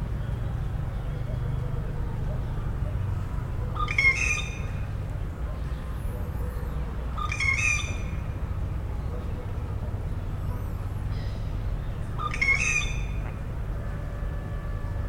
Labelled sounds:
Rufous Treepie (Dendrocitta vagabunda)
- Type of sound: call